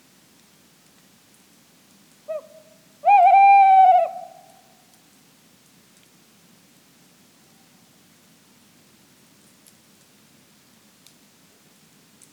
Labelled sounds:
Tawny Owl (Strix aluco)
- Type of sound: song